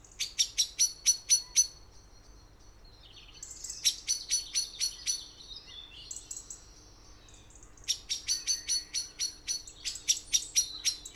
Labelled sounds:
Common Blackbird (Turdus merula)
- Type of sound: call